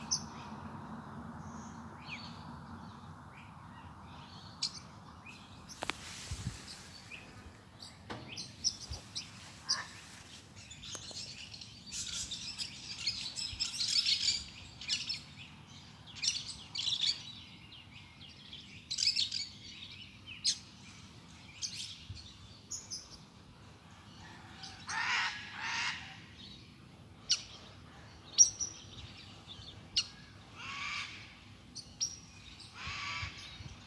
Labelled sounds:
Hooded Parrot (Psephotellus dissimilis)
- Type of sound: call
- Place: Pine Creek, Victoria Daly Region, Northern Territory, Australia
- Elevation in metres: 200
- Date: 2022-09-17 16:23